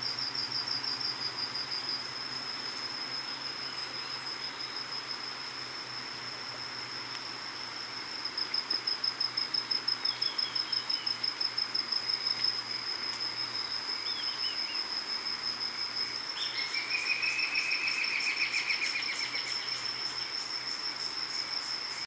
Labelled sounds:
Planalto Woodcreeper (Dendrocolaptes platyrostris)
- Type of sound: song